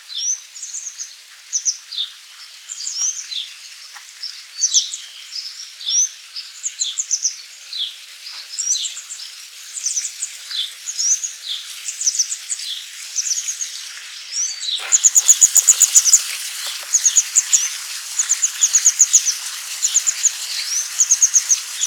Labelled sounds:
Grey Wagtail (Motacilla cinerea)